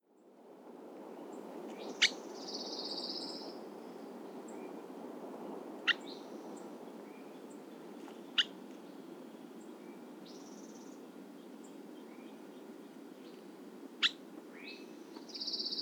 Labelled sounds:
California Thrasher (Toxostoma redivivum)
- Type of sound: call
- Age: adult
- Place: Coon Creek Trail, Montana de Oro State Park, California, United States
- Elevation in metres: 50
- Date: 2022-05-22 8:48
- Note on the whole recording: The bird was seen when it flushed from the chaparral after this recording ended. (Sennheiser ME62 omni mic, 24 inch Roché parabola, Marantz PMD 661)